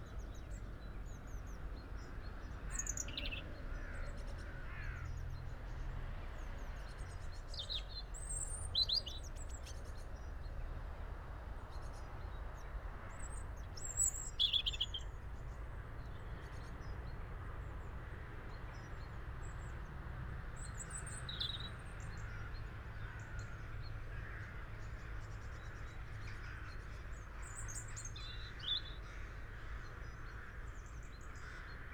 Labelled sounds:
European Robin (Erithacus rubecula)
- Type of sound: song